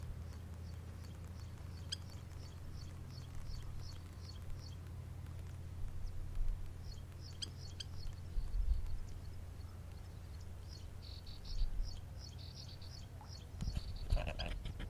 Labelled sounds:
Spur-winged Lapwing (Vanellus spinosus)
- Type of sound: alarm call, flight call
- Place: Riyadh, Riyadh Province, Saudi Arabia
- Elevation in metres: 480
- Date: 2020-12-11 09:30